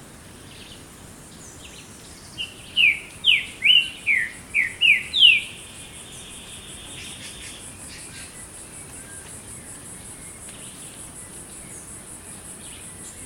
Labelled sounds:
Green-winged Saltator (Saltator similis)
- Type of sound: song